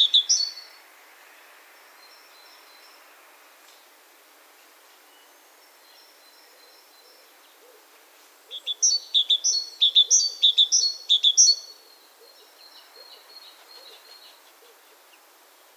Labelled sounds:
Great Tit (Parus major)
- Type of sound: song